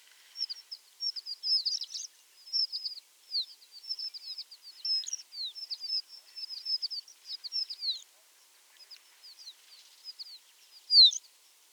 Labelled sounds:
Horned Lark (Eremophila alpestris)
- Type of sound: alarm call, call, flight call, song
- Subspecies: flava
- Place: Saint-Quentin-en-Tourmont, Somme, Hauts-de-France, France
- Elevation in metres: 10
- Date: 2018-12-27 13:00